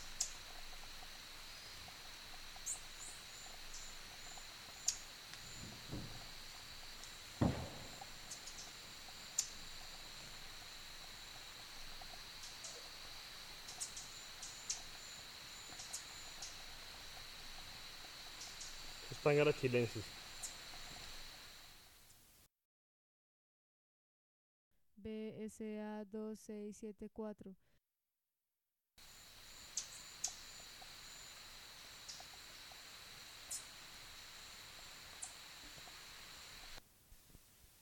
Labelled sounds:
Paradise Tanager (Tangara chilensis)